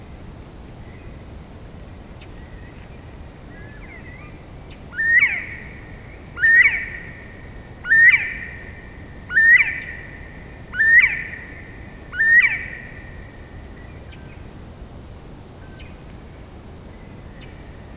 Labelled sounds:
Northern Bobwhite (Colinus virginianus)
- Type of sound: call
- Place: Wehle Land Conservation Center (near Midway), Bullock County, Alabama, United States
- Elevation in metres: 120
- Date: 2014-11-09 05:30
- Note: Covey Call. Habitat: Open pine woodland Recorded at automated Night Flight Call (NFC) Station, with custom-made microphone on 40-ft. tower